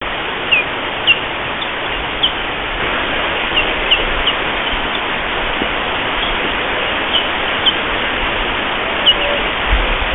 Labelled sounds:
Black-shouldered Kite (Elanus axillaris)
- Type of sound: alarm call
- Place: Pitt Town Bottoms, Australia
- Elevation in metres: 10
- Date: 2012-06-09 13:00
- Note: A pair flying overhead, some acrobatics involved